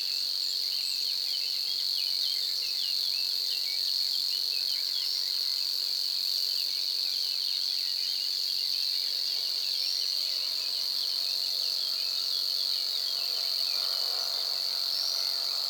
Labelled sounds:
Savi's Warbler (Locustella luscinioides)